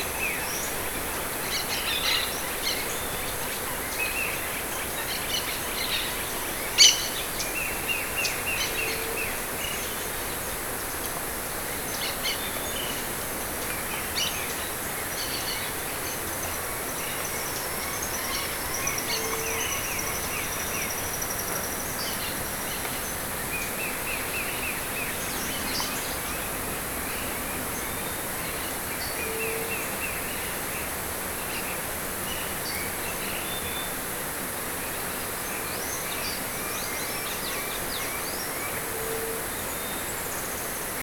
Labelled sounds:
Planalto Woodcreeper (Dendrocolaptes platyrostris)
- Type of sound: call, song
- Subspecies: intermedius
- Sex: male
- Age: adult
- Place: São Desidério, Bahia, Brazil
- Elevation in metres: 600
- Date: 2020-09-10 06:00